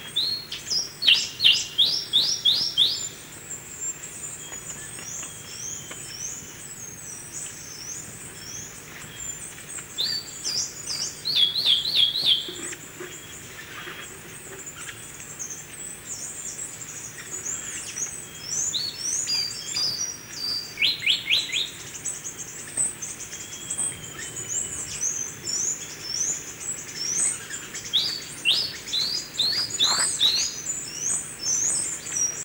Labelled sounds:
White-rimmed Brushfinch (Atlapetes leucopis)
- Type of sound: song